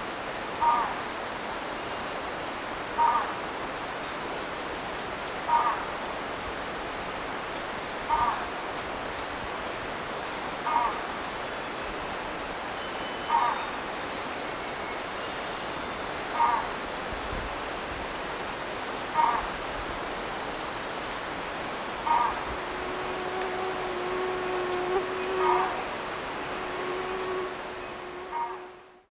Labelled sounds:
Keel-billed Motmot (Electron carinatum)
- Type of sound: call